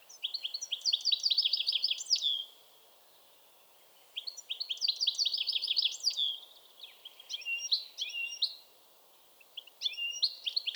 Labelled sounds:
European Goldfinch (Carduelis carduelis)
- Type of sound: song